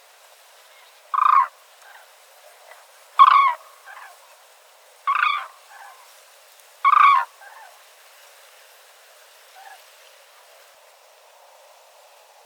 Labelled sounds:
Common Crane (Grus grus)
- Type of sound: flight call
- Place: Vecchiano, Provincia di Pisa, Toscana, Italy
- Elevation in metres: 0
- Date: 2014-12-29 08:30